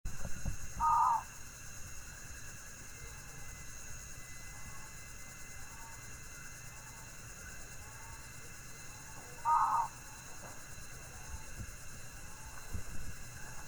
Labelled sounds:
Keel-billed Motmot (Electron carinatum)
- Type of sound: call
- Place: Parque Nacional Cerro Azul Meámbar, Honduras
- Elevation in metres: 760
- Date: 2015-04-23 18:00